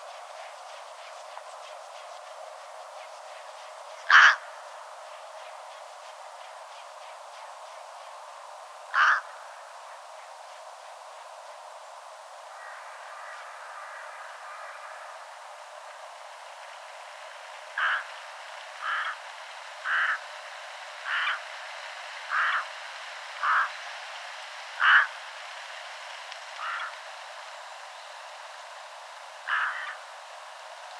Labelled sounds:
Rook (Corvus frugilegus)
- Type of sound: flight call
- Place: Forêt de Sénart (near Draveil), Essonne, Île-de-France, France
- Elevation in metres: 90
- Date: 2008-11-12 09:12